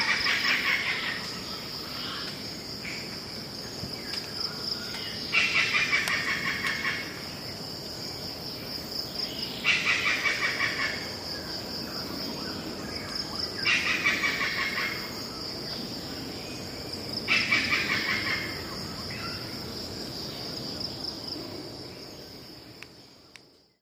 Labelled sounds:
Stork-billed Kingfisher (Pelargopsis capensis)
- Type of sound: call